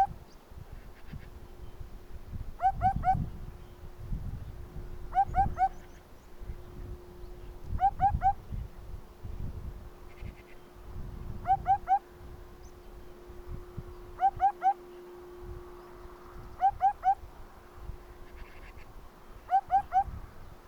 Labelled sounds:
Eurasian Hoopoe (Upupa epops)
- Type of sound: call